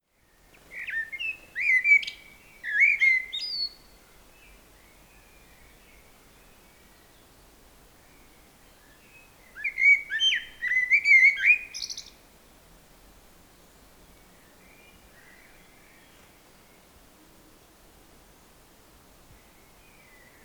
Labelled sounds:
Common Blackbird (Turdus merula)
- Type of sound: song
- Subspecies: cabrerae
- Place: Madeira, Madeira, Portugal
- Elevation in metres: 1400
- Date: 2016-04-28 18:35